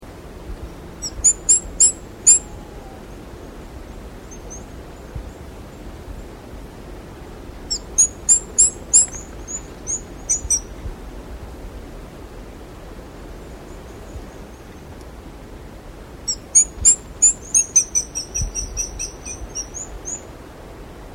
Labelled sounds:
Hooded Mountain Tanager (Buthraupis montana)
- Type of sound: call
- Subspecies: montana
- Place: Río Milluni low camp, near Titi Amaya; Inquisivi, La Paz, Bolivia
- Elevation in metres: 3100
- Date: 1993-11-21 11:00
- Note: A party